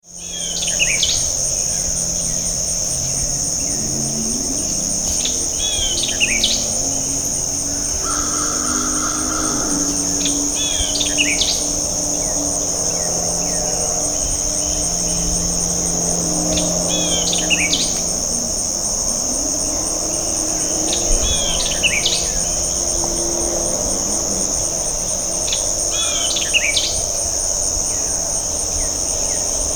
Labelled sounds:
White-eyed Vireo (Vireo griseus)
- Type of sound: call
- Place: Athens, Henderson County, Texas, United States
- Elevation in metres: 140
- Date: 2015-07-04 07:30
- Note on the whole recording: Continuous Hardwoods